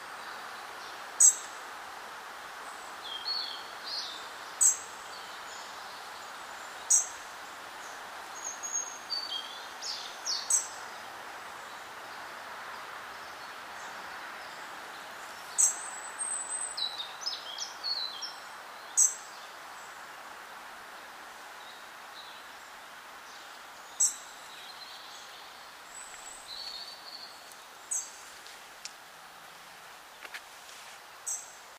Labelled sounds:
European Robin (Erithacus rubecula)
- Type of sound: call